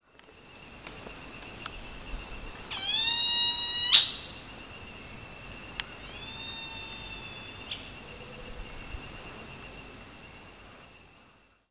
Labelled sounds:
White-throated Woodcreeper (Xiphocolaptes albicollis)
- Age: adult
- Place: Cruce Caballero, San Pedro, Misiones, Argentina
- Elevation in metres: 650
- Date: 2022-04-03 18:30